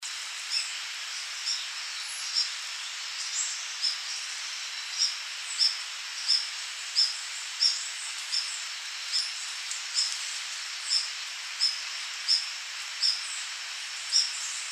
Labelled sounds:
Green Hermit (Phaethornis guy)
- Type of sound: call
- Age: adult
- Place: El Eden del Combeima, Ibagué, Tolima, Colombia
- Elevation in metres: 1600
- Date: 2022-11-19 10:17